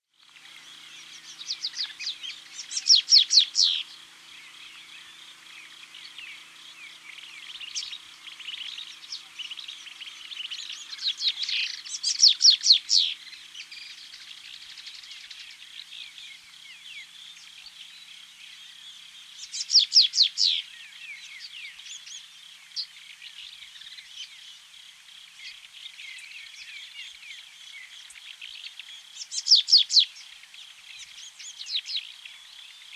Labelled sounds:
Drab Seedeater (Sporophila simplex)
- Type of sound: song
- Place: Chirinos road, Cajamarca, Peru
- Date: 2007-12-27 08:40
- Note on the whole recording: ID certainty 100%. (Archiv. tape 522 side A track 152 seq. A)